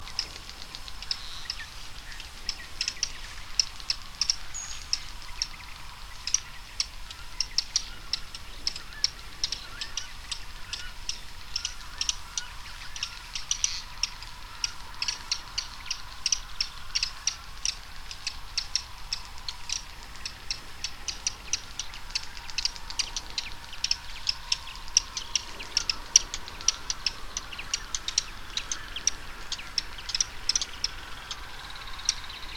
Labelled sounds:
Curve-billed Reedhaunter (Limnornis curvirostris)
- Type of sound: call
- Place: Taim area, Rio Grande do Sul, Brazil
- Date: 2005-08-07 10:00
- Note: ID certainty 100%. (Archiv. tape 381 side B track 23 seq. A)